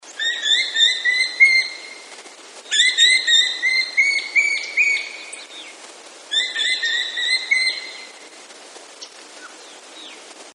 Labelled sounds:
Canada Jay (Perisoreus canadensis)
- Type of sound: call
- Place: Birch Creek, Alaska, United States
- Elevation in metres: 420
- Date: 2013-07-07 18:06